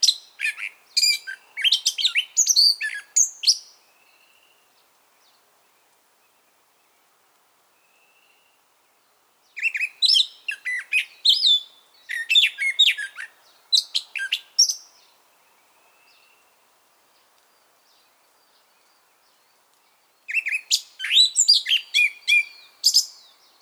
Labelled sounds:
Grey Catbird (Dumetella carolinensis)
- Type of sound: song